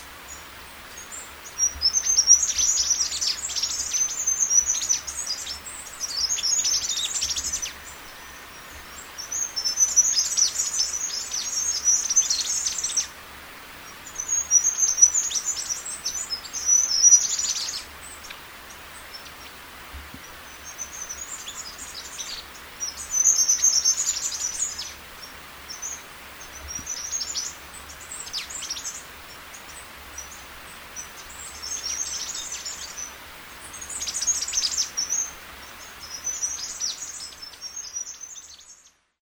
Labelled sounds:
Bluish Flowerpiercer (Diglossa caerulescens)
- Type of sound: Song